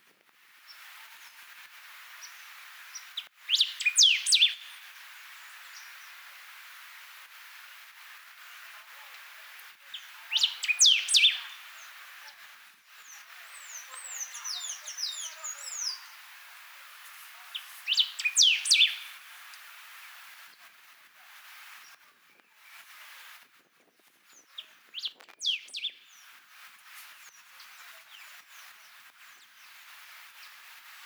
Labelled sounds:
Golden-billed Saltator (Saltator aurantiirostris)
- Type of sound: song